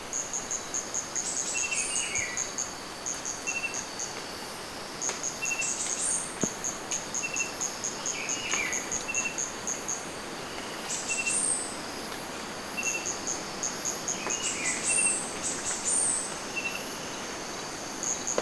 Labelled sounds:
Black-and-gold Tanager (Bangsia melanochlamys)
- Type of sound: song
- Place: Antioquia, Municipio de Yarumal, Vereda Corcovado, carretera entre el Alto de Ventanas y el Cedro, Finca Villa Nueva., Colombia
- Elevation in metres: 2100
- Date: 2013-05-23 11:10
- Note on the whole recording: Sotobosque.Reference:OHMYA _0471